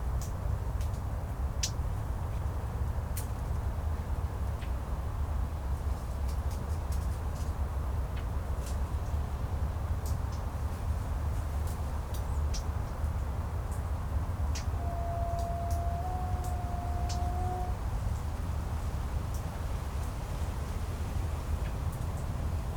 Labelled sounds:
Lesser Whitethroat (Curruca curruca)
- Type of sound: call